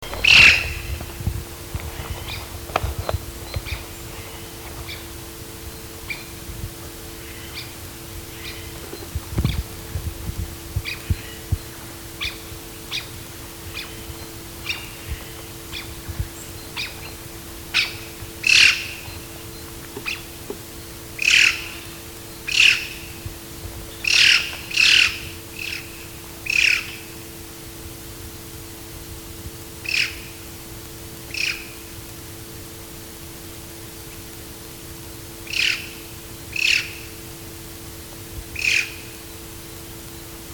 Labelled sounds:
Black-throated Magpie-Jay (Calocitta colliei)
- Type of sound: song
- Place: La Bajada, San Blas, Nayarit, Mexico
- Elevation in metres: 220
- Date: 2005-12-20 10:15
- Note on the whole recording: family group